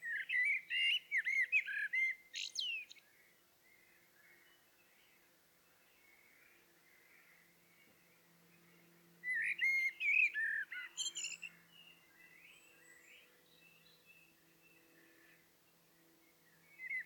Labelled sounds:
Common Blackbird (Turdus merula)
- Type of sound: song